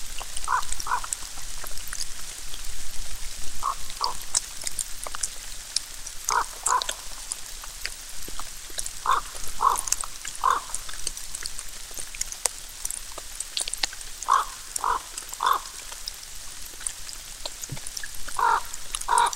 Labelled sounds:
Northern Raven (Corvus corax)
- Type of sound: call